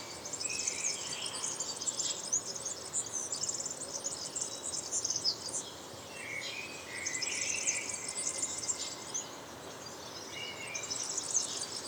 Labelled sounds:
European Serin (Serinus serinus)
- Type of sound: song